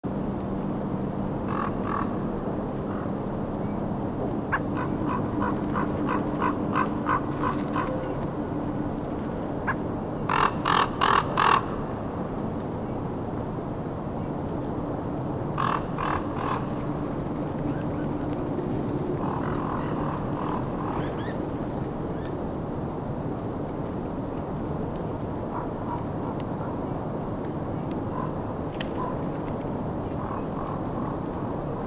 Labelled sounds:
Northern Raven (Corvus corax)
- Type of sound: flight call
- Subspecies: corax
- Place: Cheboksary, gorod Cheboksary, Республика Чувашская - Чувашия, Russian Federation
- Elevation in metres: 190
- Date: 2014-12-12 11:00